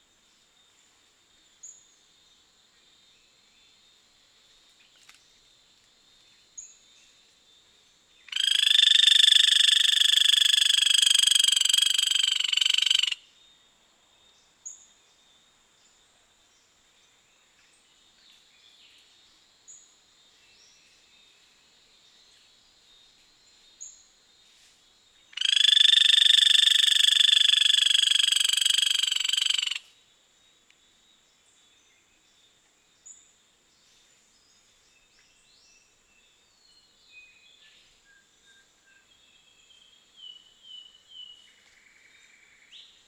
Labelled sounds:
Grey-crowned Woodpecker (Colaptes auricularis)
- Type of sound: call